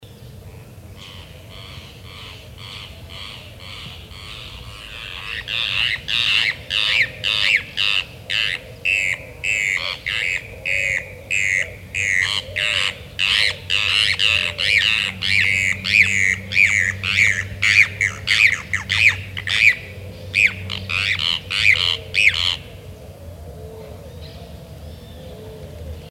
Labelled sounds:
Brown Cacholote (Pseudoseisura lophotes)
- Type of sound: duet
- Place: Córdoba: Embalse, Argentina
- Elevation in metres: 537
- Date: 2015-02-03 07:30
- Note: Park with exotic trees (eucalyptus, conifers)